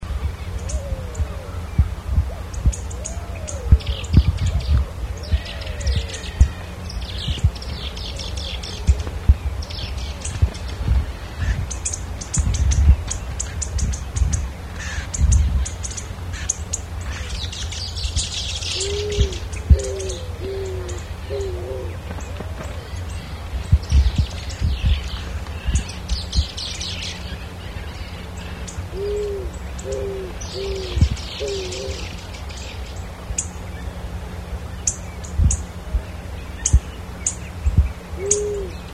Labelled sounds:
Shrike-like Tanager (Neothraupis fasciata)
- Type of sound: call
- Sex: female, male
- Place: Córrego Batalha, Guarda-Mor, Minas Gerais, Brazil
- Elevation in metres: 950
- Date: 2007-05-08 09:00